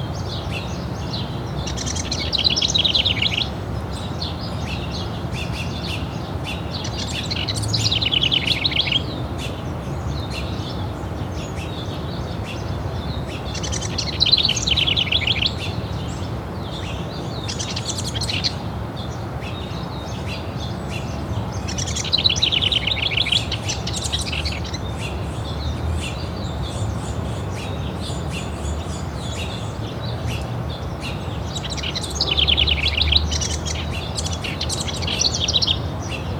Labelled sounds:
House Wren (Troglodytes aedon)
- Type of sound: song